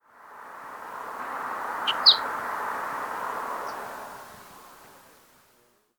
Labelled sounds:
Cretzschmar's Bunting (Emberiza caesia)
- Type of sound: flight call
- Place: Vorios Tomeas Athinon, Attica, Greece
- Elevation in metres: 600
- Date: 2017-04-30 11:00